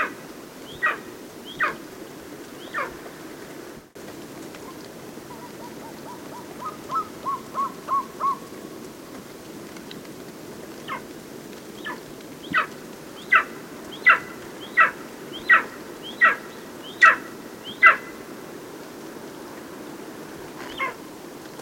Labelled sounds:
Golden Eagle (Aquila chrysaetos)